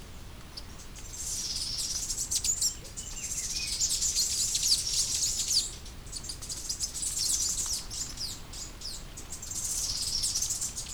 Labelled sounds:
Piura Hemispingus (Sphenopsis piurae)
- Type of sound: chatter